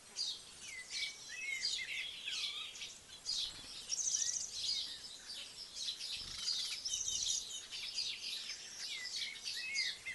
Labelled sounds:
House Sparrow (Passer domesticus)